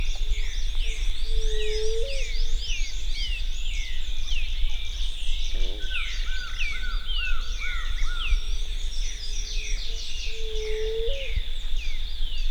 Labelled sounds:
White-tipped Dove (Leptotila verreauxi)
- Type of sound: song
- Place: Bandeira, Minas Gerais, Brazil
- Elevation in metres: 400
- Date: 2016-09-19 05:30